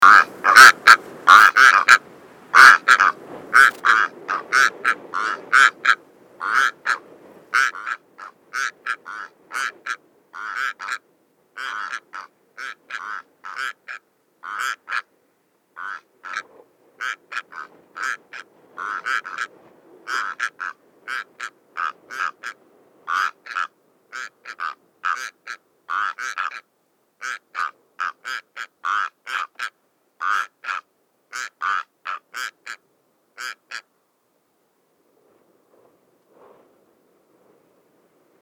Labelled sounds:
Karoo Korhaan (Eupodotis vigorsii)
- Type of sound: song
- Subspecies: vigorsii
- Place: Koa Dunes to Pofadder, Khâi-Ma Municipality, Namakwa, Northern Cape, South Africa
- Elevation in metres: 1000
- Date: 2019-10-25 12:39